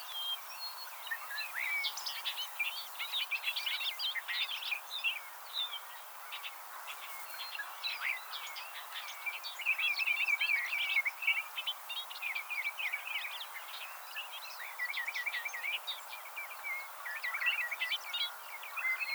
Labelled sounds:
Bobolink (Dolichonyx oryzivorus)
- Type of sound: song
- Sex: male
- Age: adult
- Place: Mike Long's Woods Road, Page County, Virginia, United States
- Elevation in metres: 260
- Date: 2003-05-10 12:21